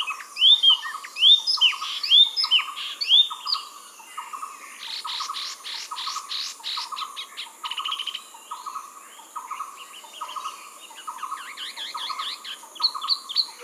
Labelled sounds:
Spot-throated Babbler (Pellorneum albiventre)
- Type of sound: song